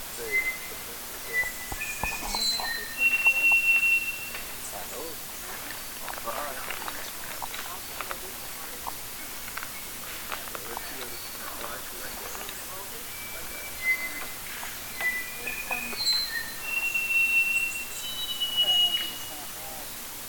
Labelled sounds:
Rufous-throated Solitaire (Myadestes genibarbis)
- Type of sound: song
- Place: Quilesse Forest Reserve, east of Soufriere, St. Lucia, St Lucia
- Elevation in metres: 300
- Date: 1994-04-24